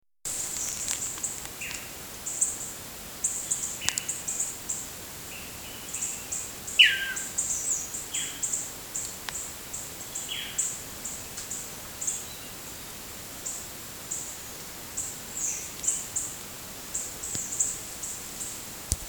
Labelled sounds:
Yungas Manakin (Chiroxiphia boliviana)
- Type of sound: song
- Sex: male
- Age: adult
- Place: Mesada de Colmenas, PN Calilegua, Jujuy, Argentina
- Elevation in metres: 900
- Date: 2019-09-20 08:34